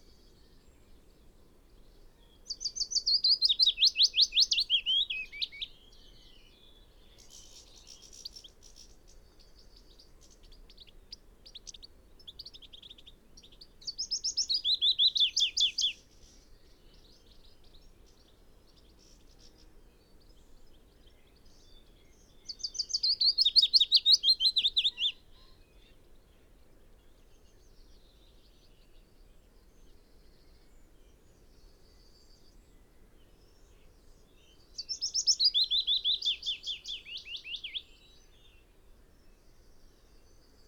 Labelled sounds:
Willow Warbler (Phylloscopus trochilus)
- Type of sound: song